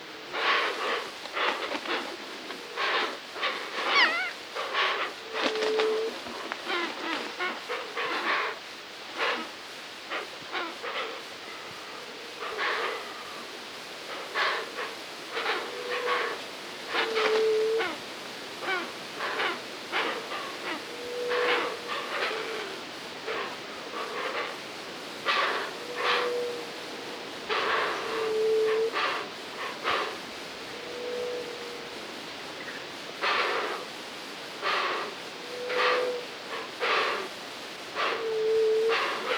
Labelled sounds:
Hoatzin (Opisthocomus hoazin)
- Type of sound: call
- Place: Rio Araguaia, Parque Estadual do Cantão, Pium, Tocantins, Brazil
- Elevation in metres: 160
- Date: 1999-09-20 10:15
- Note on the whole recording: DCB 278-18